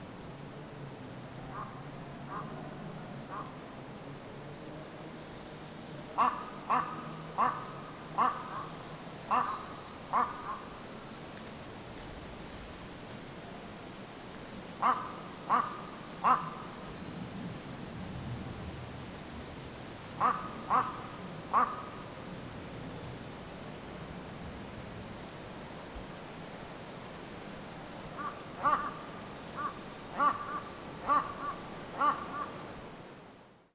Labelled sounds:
Northern Raven (Corvus corax)
- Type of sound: call